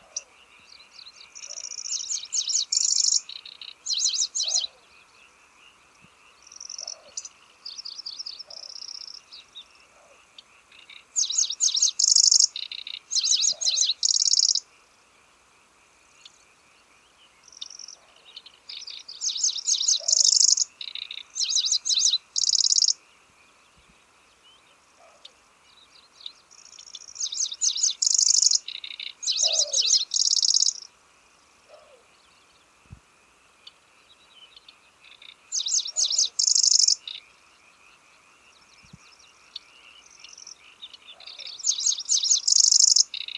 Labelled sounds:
Pallas's Grasshopper Warbler (Helopsaltes certhiola)
- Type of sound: song